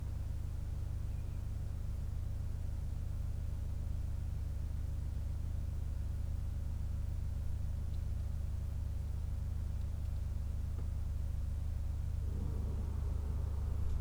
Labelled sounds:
Common Greenshank (Tringa nebularia)
- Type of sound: nocturnal flight call
- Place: Précy-sous-Thil, Côte-d'Or, Bourgogne-Franche-Comté, France
- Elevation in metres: 320
- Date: 2021-09-05 02:55